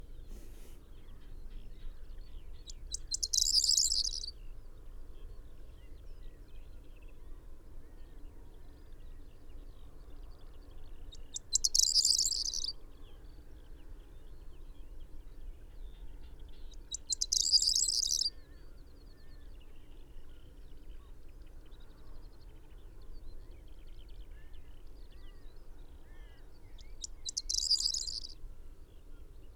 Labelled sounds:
Corn Bunting (Emberiza calandra)
- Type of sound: song
- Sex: male
- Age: adult
- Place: Ryedale District, (near West Lutton), North Yorkshire, England, United Kingdom
- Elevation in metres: 90
- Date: 2020-03-20 06:32
- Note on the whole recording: Corn bunting song ... parabolic dpa 4060s to MixPre3 ... not filtered ... background noise